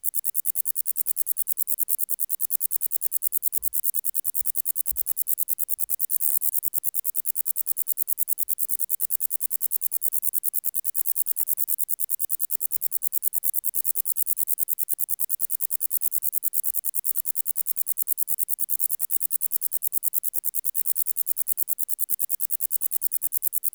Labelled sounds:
Croatian Meadow Bush-cricket (Bicolorana kraussi)
- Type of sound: calling song